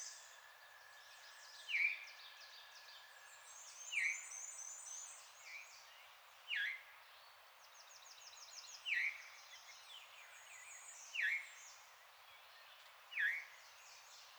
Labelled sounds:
Veery (Catharus fuscescens)
- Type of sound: call